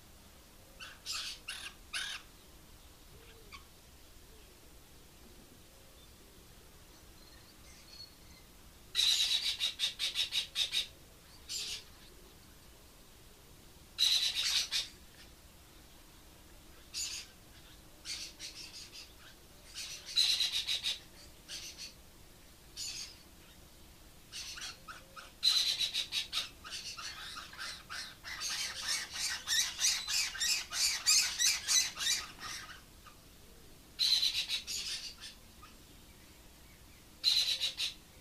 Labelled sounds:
Lesser Kestrel (Falco naumanni)